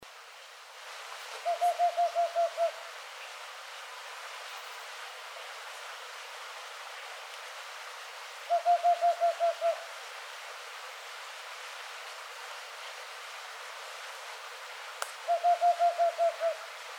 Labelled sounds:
White-throated Screech Owl (Megascops albogularis)
- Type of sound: song
- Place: Chihuana, Huancavelica dept., Peru
- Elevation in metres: 2900
- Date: 2010-07-28 20:30
- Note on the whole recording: Natural song from one of a pair (presumed male?). Presumed female had been answering, but stopped as I started recording. Unseen at time of recording, but seen after playback. Humid temperate forest